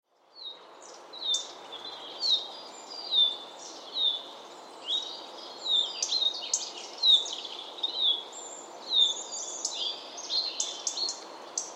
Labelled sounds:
Common Chaffinch (Fringilla coelebs)
- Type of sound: call, song
- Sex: male
- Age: adult
- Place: Xinzo, Brión, A Coruña, Galicia, Spain
- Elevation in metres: 100
- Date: 2023-03-15 19:30